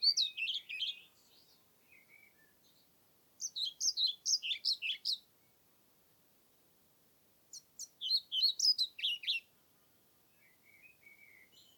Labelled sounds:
European Pied Flycatcher (Ficedula hypoleuca)
- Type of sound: song